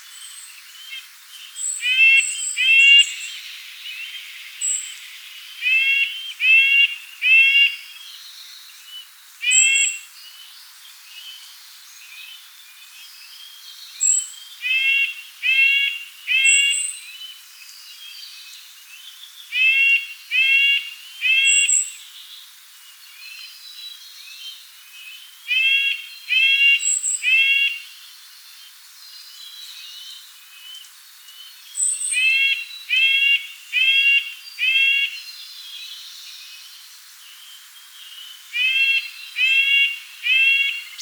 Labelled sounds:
Red-breasted Nuthatch (Sitta canadensis)
- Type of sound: call
- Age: adult
- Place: Thornton Creek Ravine, Seattle, King County, Washington, United States
- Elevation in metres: 60
- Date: 2020-04-19 8:36
- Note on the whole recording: Bird in urban tree/lawn environment near nest site